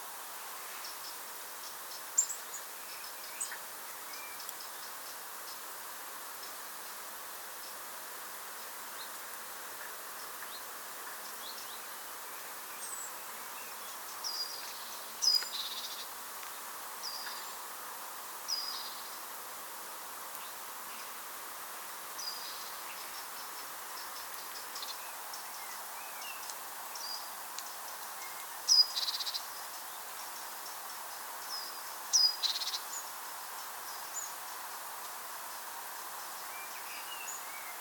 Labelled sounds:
Great Tit (Parus major)